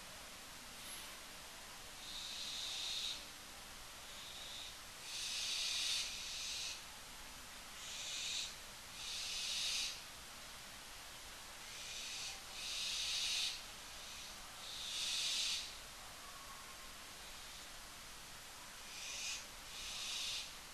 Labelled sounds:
Western Barn Owl (Tyto alba)
- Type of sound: begging call